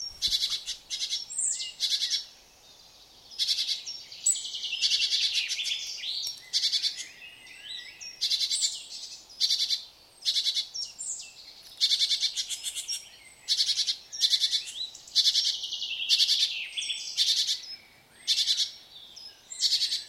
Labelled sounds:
Great Tit (Parus major)
- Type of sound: alarm call
- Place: Quinçay, Vienne, Nouvelle-Aquitaine, France
- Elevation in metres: 130
- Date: 2017-05-07 11:30
- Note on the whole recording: Mixed forest. A big trouble in the canopy but could not see the danger